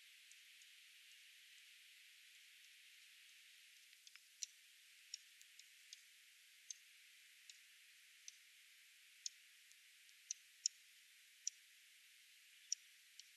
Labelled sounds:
Audubon's Warbler (Setophaga auduboni)
- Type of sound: song